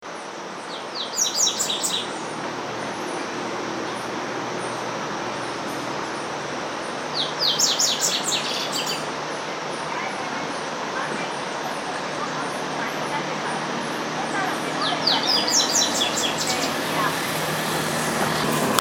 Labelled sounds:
Yellow-bellied Seedeater (Sporophila nigricollis)
- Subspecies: nigricollis
- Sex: female
- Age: adult
- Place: Western Slopes of the Cordillera Central; Quindío Plateu; Department of Quindío, Quimbaya town; near the Buenavista Creek., Colombia
- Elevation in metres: 1272
- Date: 2020-10-08 09:00
- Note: It actively sang from several perching points surrounding a small, quiet creek. This species is very abundant at that locality. I saw a male agresively repelling a Lesser Goldfinch (Spinus psaltria columbianus) in a small ravine on a road parallel to the creek. Area was covered by some houses, grass and secondary vegetation; formerly, it was covered by bh-MB Note: The are some relevant interferences at the end (i.e., people talking and a car passing by). I edited the recording in Ocean Audio and normalized it to -3 db